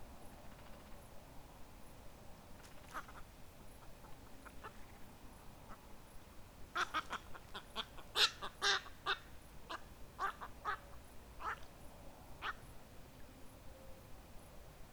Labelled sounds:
Black-crowned Night Heron (Nycticorax nycticorax)
- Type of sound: alarm call, call, quarrelling
- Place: Gmina Pilzno (near Dobrków), Dębica County, Podkarpackie Voivodeship, Poland
- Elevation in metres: 200
- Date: 2022-08-06 03:30